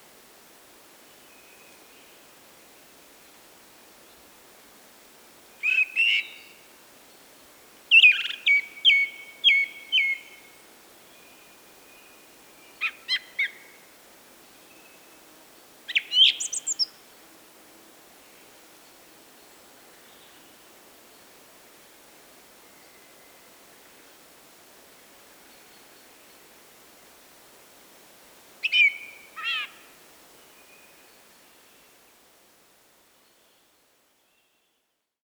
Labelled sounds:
Song Thrush (Turdus philomelos)
- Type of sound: song